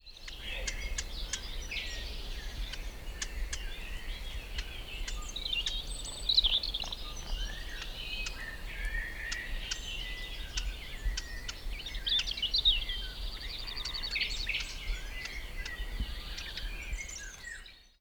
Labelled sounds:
Eastern Subalpine Warbler (Curruca cantillans)
- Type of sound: call
- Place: Cordes-sur-Ciel, Tarn, Occitanie, France
- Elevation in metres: 200
- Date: 2017-05-20 20:35
- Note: Also Alytes obtetricans and Hyla meridionalis in the background